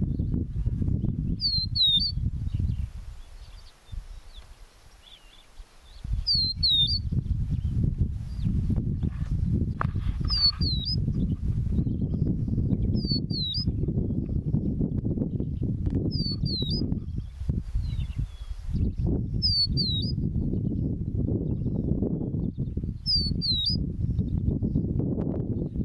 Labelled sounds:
Rufous-naped Lark (Mirafra africana)
- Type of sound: call